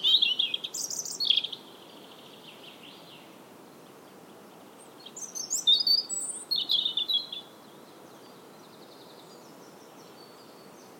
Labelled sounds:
European Robin (Erithacus rubecula)
- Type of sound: song